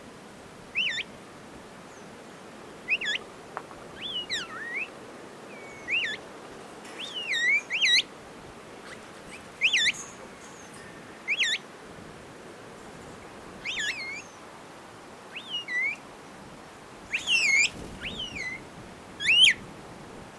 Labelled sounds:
Tristram's Starling (Onychognathus tristramii)
- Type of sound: song
- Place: Taqah, Dhofar Governorate, Oman
- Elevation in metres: 40
- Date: 2023-10-31 14:00
- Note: 4 birds singing. HPF 750Hz -6dB.+6dB